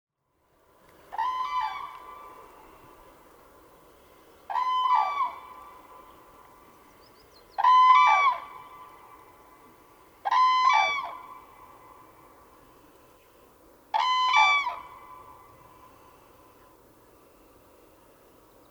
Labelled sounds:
Common Crane (Grus grus)
- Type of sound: alarm call, call
- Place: Folldal kommune, Innlandet, Norway
- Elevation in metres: 1000
- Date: 2020-05-31 22:23